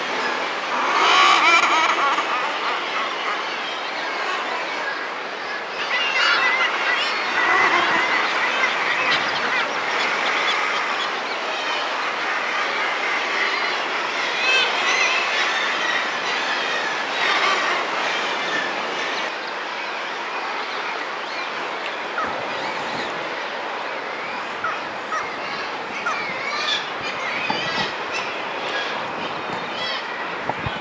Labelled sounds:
Thick-billed Murre (Uria lomvia)
- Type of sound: call, song
- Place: Westfjords Region, Iceland
- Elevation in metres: 140
- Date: 2018-07-21 08:00